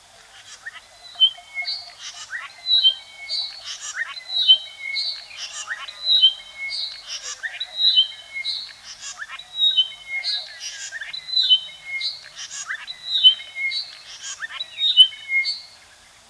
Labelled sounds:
Black-lored Cisticola (Cisticola nigriloris)
- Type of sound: song
- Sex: male
- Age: adult
- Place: Ibofwe, Kilolo, Mkoa wa Iringa, Tanzania
- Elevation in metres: 1900
- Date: 2019-01-02 11:00
- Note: Iringa highlands